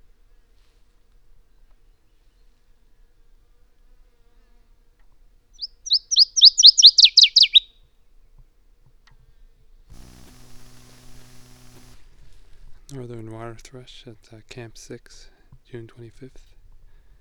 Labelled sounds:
Northern Waterthrush (Parkesia noveboracensis)
- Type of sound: song